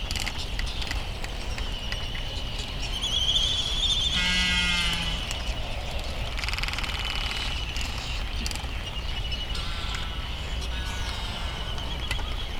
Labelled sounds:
Laysan Albatross (Phoebastria immutabilis)